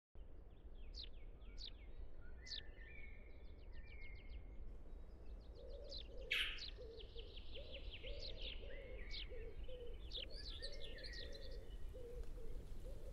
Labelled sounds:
Common Blackbird (Turdus merula)
- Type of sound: nest call
- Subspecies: merula
- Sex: female
- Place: Olbramovice, Benešov, Středočeský kraj, Czech Republic
- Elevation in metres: 500
- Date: 2024-04-15 16:39